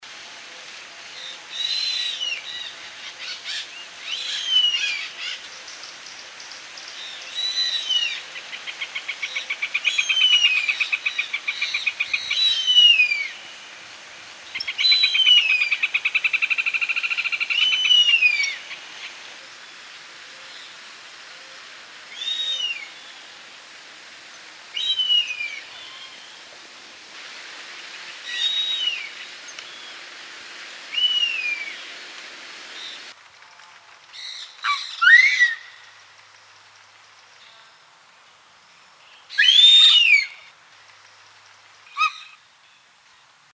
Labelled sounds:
Harpy Eagle (Harpia harpyja)
- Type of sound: call
- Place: Estação Veracel, Porto Seguro, Bahia, Brazil
- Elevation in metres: 80
- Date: 2004-02-08 8:20
- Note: DCB 468-14, natural and after play-back